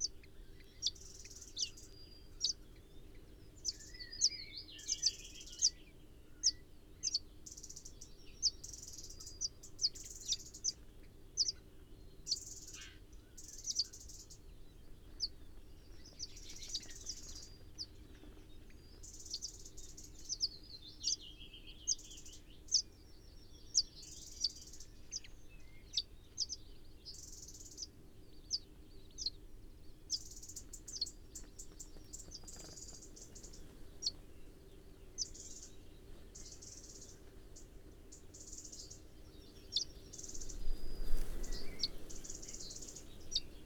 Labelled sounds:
Common Linnet (Linaria cannabina)
- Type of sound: call